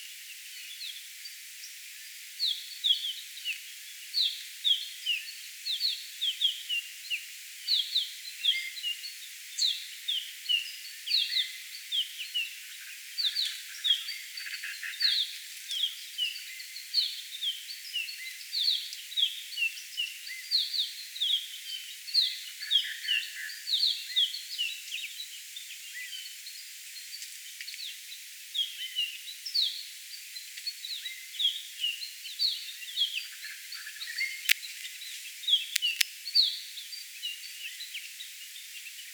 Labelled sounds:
Scarlet-chested Sunbird (Chalcomitra senegalensis)
- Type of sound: song